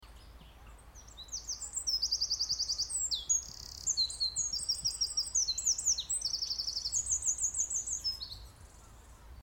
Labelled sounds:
Eurasian Wren (Troglodytes troglodytes)
- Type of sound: song
- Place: Alcaig, Highland, Scotland, United Kingdom
- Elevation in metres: 60
- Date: 2014-04-08 10:30